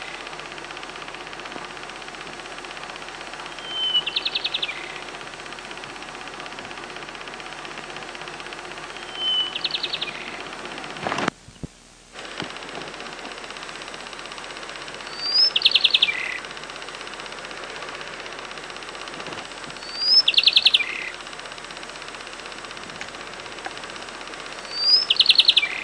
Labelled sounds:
African Rock Pipit (Anthus crenatus)
- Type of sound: song